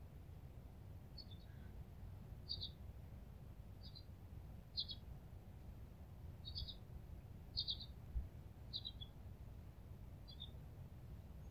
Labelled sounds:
Common Redpoll (Acanthis flammea)
- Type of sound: flight call
- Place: Telpost Brobbelbies Zuid (Najaar) (near Uden), Uden, Noord-Brabant, Netherlands
- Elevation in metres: 20
- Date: 2021-11-25 09:30